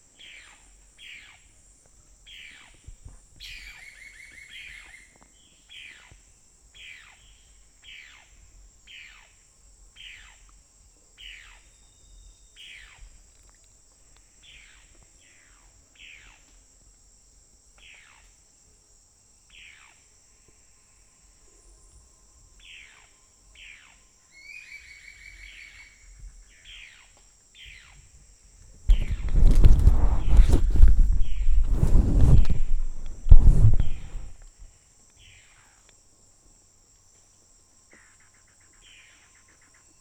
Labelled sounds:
Reddish-winged Bare-eye (Phlegopsis erythroptera)